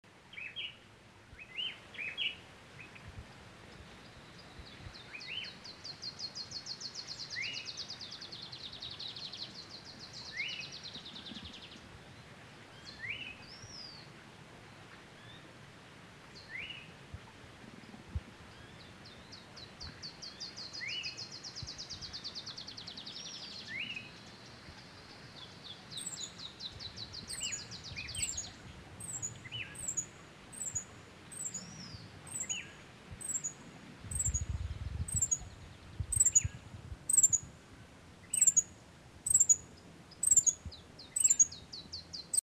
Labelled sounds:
Grey-breasted Wood Wren (Henicorhina leucophrys)
- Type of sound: song
- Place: Fusagasuga, Vereda San Miguel, cerca al nacimiento del rio Chocho, Colombia
- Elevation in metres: 2500
- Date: 2006-12-12 08:12